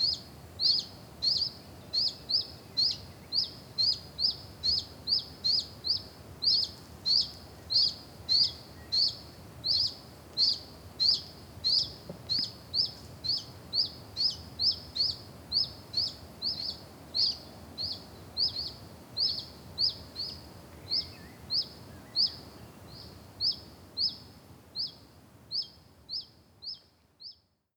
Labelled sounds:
Common Chiffchaff (Phylloscopus collybita)